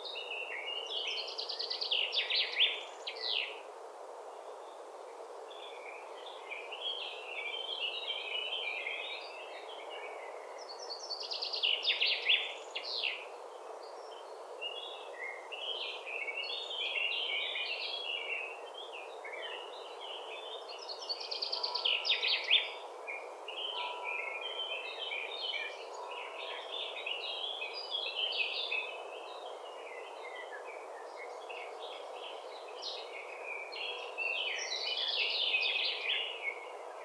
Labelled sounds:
Common Chaffinch (Fringilla coelebs)
- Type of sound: song